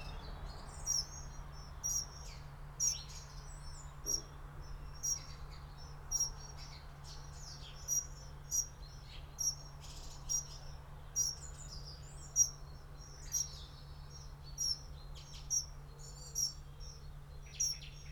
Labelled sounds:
Dunnock (Prunella modularis)